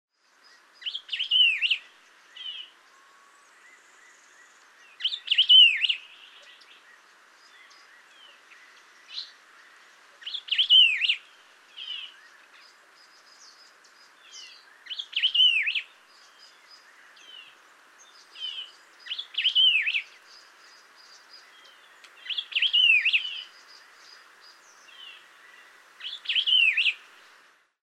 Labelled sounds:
Black-faced Laughingthrush (Trochalopteron affine)
- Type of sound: song
- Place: Upper Mandala road, Arrunachal Pradesh, India
- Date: 2018-04-05 12:00